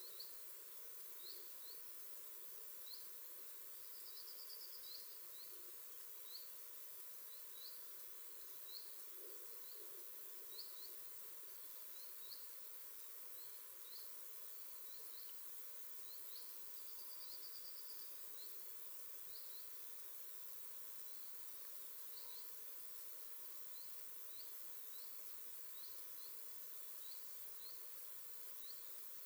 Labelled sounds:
Common Chiffchaff (Phylloscopus collybita)